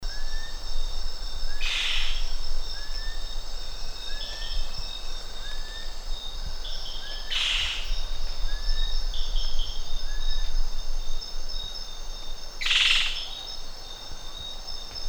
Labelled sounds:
Rufous-collared Kingfisher (Actenoides concretus)
- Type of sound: call
- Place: Ulu Mudah, Kedah (nr Earth Lodge), Malaysia
- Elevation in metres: 120
- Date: 2011-11-13